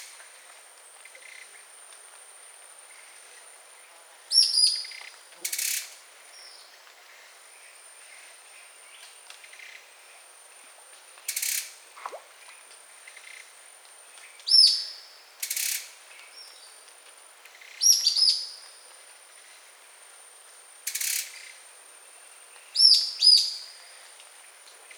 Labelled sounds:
Sulphury Flycatcher (Tyrannopsis sulphurea)
- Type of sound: call